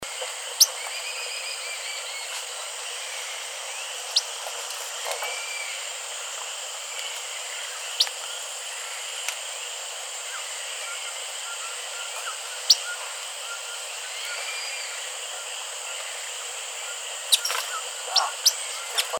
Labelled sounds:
White-lored Euphonia (Euphonia chrysopasta)
- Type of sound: call
- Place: Sacha Lodge, Sucumbios, Ecuador
- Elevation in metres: 250
- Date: 2009-07-04 11:05
- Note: Natural calls from a male foraging in a Clusia growing off the Ceiba which houses the wooden tower., only 4-5m away from the mic